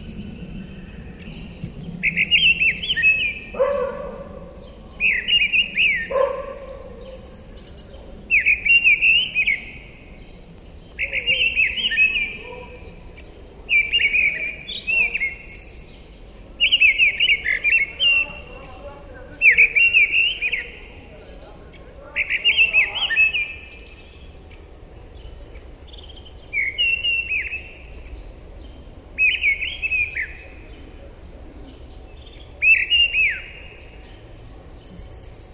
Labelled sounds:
Mistle Thrush (Turdus viscivorus)
- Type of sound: song